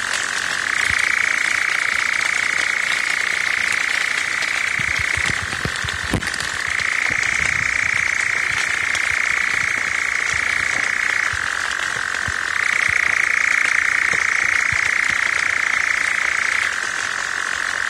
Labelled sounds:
European Nightjar (Caprimulgus europaeus)
- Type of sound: song